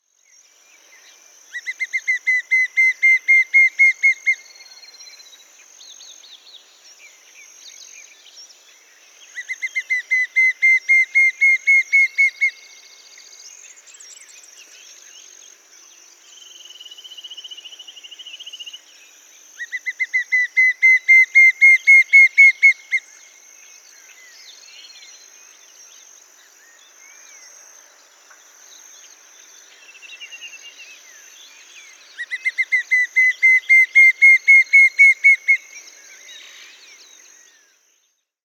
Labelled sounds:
Pallid Cuckoo (Cacomantis pallidus)
- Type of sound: song
- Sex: male
- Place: Pitt Town Lagoon, New South Wales, Australia
- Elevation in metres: 0
- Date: 2017-10-11 09:00